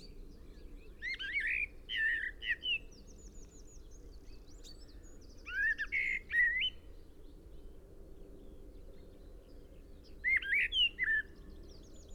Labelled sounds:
Common Blackbird (Turdus merula)
- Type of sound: song